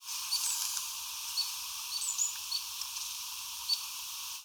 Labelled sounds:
Giant Hummingbird (Patagona gigas)
- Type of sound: flight call
- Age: adult
- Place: Parque Natural Quebrada de Macul (near Penalolen), Santiago, Región Metropolitana, Chile
- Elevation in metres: 900
- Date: 2019-09-01 08:30